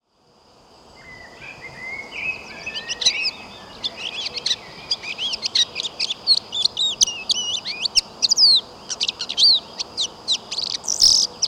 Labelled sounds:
Red-backed Shrike (Lanius collurio)
- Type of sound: imitation, song
- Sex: male
- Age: adult
- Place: Gmina Kadzidło (near Karaska), ostrołęcki, Mazowieckie, Poland
- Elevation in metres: 120
- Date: 2021-06-07 17:30
- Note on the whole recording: Small settlement, pine forest edge, meadows